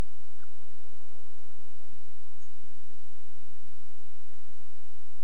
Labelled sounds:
Spotted Flycatcher (Muscicapa striata)
- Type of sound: nocturnal flight call
- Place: Carne, Wexford, County Wexford, Ireland
- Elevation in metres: 0
- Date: 2022-08-08 02:00